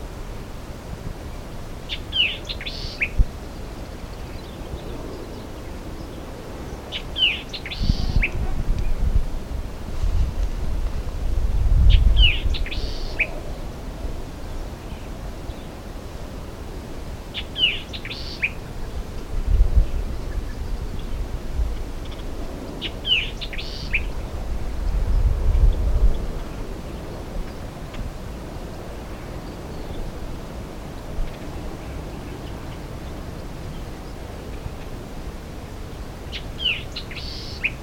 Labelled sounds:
White-eyed Vireo (Vireo griseus)
- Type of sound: song